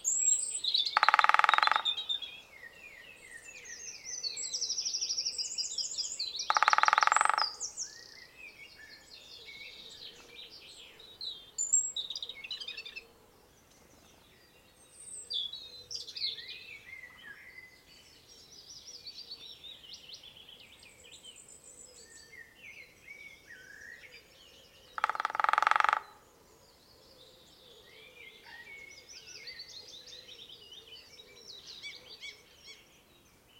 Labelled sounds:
Great Spotted Woodpecker (Dendrocopos major)
- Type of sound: drumming